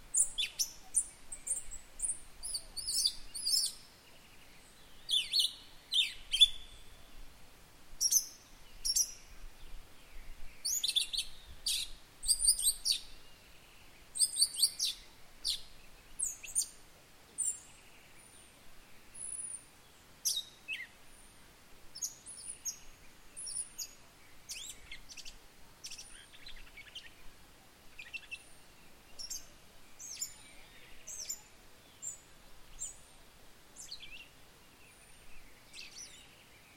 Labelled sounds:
Yellow-legged Thrush (Turdus flavipes)
- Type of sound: song